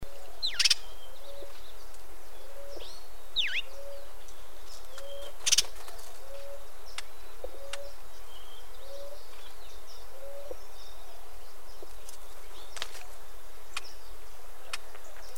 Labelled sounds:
Hooded Oriole (Icterus cucullatus)
- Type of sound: song
- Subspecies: trochiloides
- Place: San Isidro, Rio La Purisima, Baja Sur, Mexico
- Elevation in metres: 100
- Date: 2007-03-16 09:20
- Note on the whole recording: GPS 26° 12.864’ 112° 01.556’; several calls particularly different from other taxa